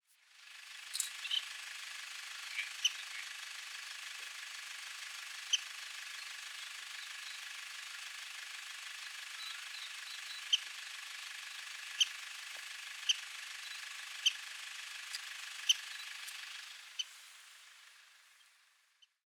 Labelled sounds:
Oriental Pratincole (Glareola maldivarum)
- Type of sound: call
- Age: adult
- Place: Bo Nok, Mueang Prachuap Khiri Khan District, Prachuap Khiri Khan, Thailand
- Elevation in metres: 0
- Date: 2022-03-25 10:30